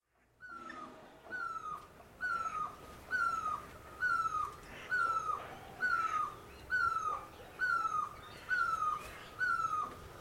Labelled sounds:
Great Barbet (Psilopogon virens)
- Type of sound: call
- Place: Bhowali Range, Nainital, Uttarakhand, India
- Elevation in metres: 1400
- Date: 2016-12-31 15:30